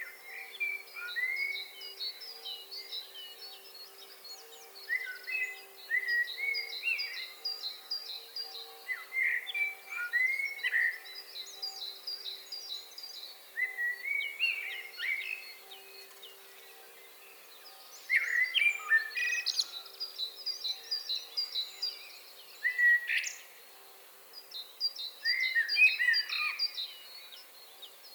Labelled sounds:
Common Blackbird (Turdus merula)